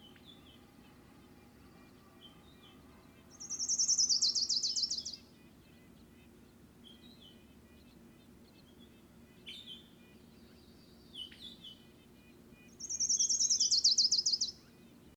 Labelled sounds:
Orange-crowned Warbler (Leiothlypis celata)
- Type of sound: song